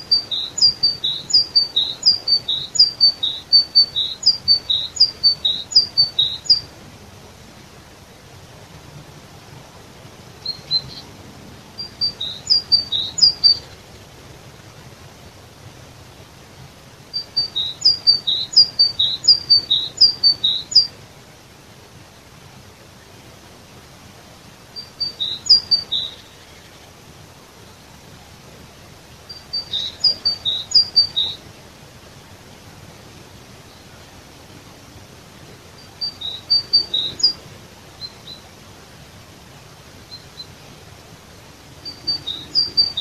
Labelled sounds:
Great Tit (Parus major)
- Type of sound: song